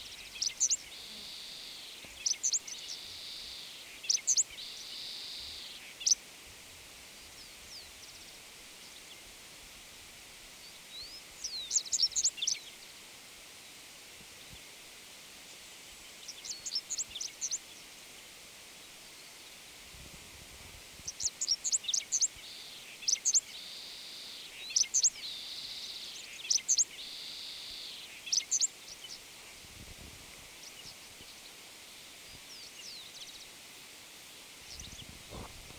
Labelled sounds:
Correndera Pipit (Anthus correndera)
- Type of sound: song